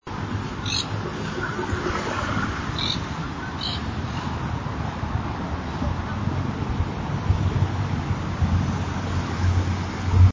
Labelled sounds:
Monk Parakeet (Myiopsitta monachus)
- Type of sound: call, song
- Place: Bilbioteca Paolo Baffi, Roma, Città Metropolitana di Roma, Lazio, Italy
- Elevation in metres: 40
- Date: 2018-04-27 09:30
- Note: One male calling from a palm frond in a comunal nestin group ( 4 individuals) within the city of Rome. This introduced species is quite common into the city. Recording was done with a cellphone Huawei and was edited, not very good sound quality